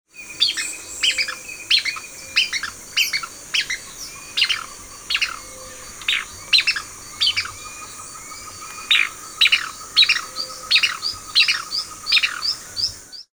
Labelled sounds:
Golden-winged Tody-Flycatcher (Poecilotriccus calopterus)
- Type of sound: call
- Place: El Para, east of Archidona, Napo, Ecuador
- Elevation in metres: 750
- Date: 2011-01-24 11:15